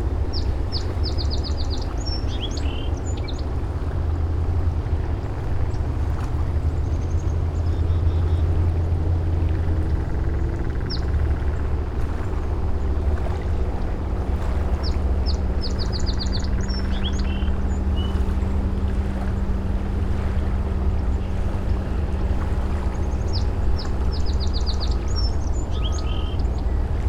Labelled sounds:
Song Sparrow (Melospiza melodia)
- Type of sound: song